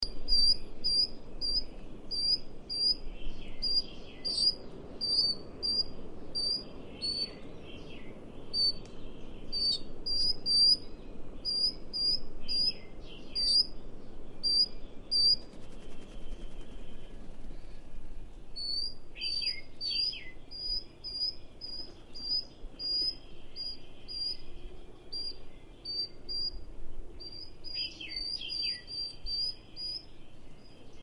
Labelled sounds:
Galapagos Mockingbird (Mimus parvulus)
- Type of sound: call
- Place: Camino a Bahia Tortuga, Puerto Ayora, Santa Cruz, Galapagos, Ecuador
- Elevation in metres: 20
- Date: 2011-04-01 06:15